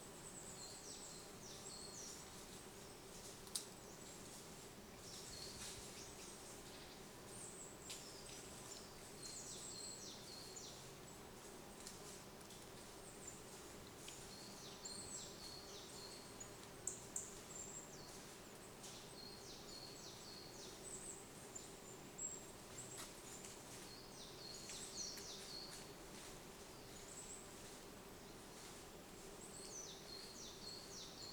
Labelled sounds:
Eurasian Treecreeper (Certhia familiaris)
- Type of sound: call